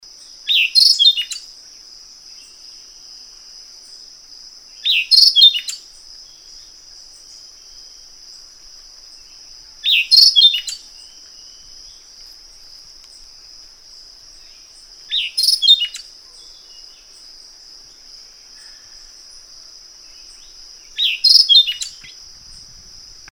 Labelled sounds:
Orange-billed Nightingale-Thrush (Catharus aurantiirostris)
- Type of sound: song
- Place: RNA Reinita Cielo Azul, Colombia
- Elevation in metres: 1800
- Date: 2014-02-26